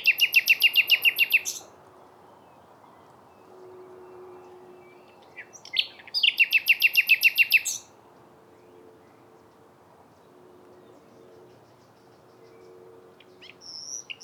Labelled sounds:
Common Nightingale (Luscinia megarhynchos)
- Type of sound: song